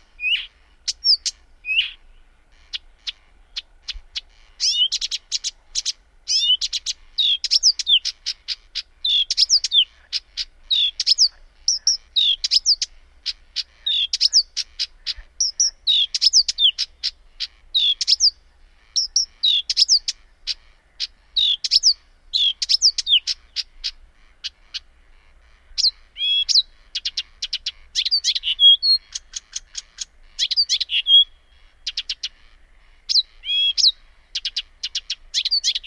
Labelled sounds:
Blyth's Reed Warbler (Acrocephalus dumetorum)
- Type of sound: song